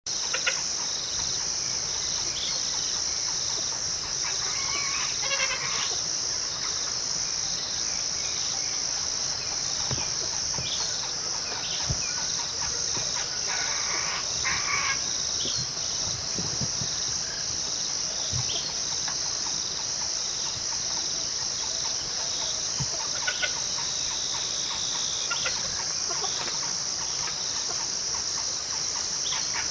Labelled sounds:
Trumpeter Hornbill (Bycanistes bucinator)
- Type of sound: call
- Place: Bushbuckridge, Ehlanzeni, Mpumalanga, South Africa
- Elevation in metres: 400
- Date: 2017-10-17 18:00